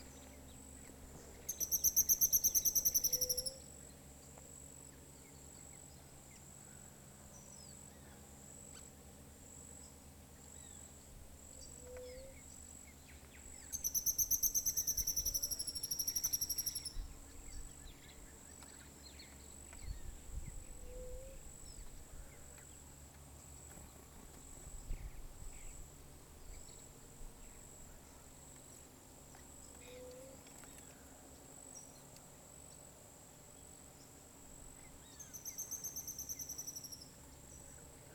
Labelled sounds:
White-bellied Piculet (Picumnus spilogaster)
- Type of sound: song
- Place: left bank of Rio Uraricuera, just east of BR-174, Roraima, Brazil
- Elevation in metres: 80
- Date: 2013-02-04 06:54